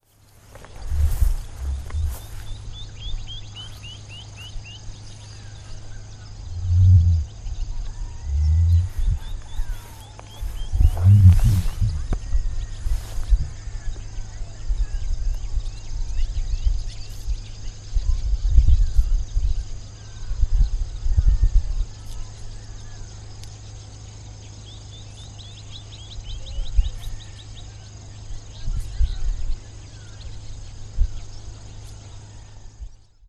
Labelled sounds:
Red-faced Cisticola (Cisticola erythrops)
- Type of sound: call, song
- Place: Kolwezi, Katanga, Congo (Democratic Republic)
- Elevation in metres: 1300
- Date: 2017-11-18 08:00
- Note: In brush at the edge of a reservoir